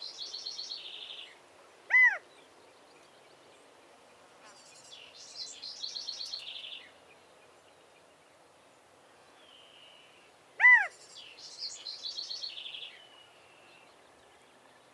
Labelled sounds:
California Quail (Callipepla californica)
- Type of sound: call